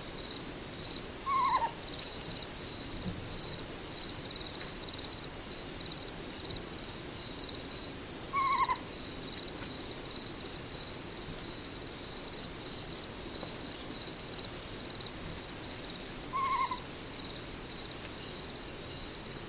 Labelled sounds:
Western Screech Owl (Megascops kennicottii)
- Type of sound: call